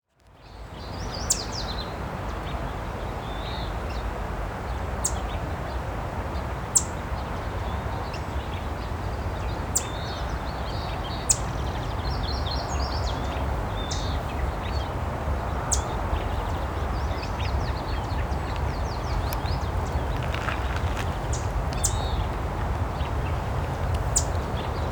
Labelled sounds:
American Yellow Warbler (Setophaga aestiva)
- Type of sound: call
- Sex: male
- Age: adult
- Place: Apple Valley Rd - west side, Boulder County, Colorado, United States
- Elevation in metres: 1700
- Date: 2022-07-10 9:44
- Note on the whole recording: At least three YEWA were present. Two were calling and one singing in the distance. They were foraging for food in willows near a stream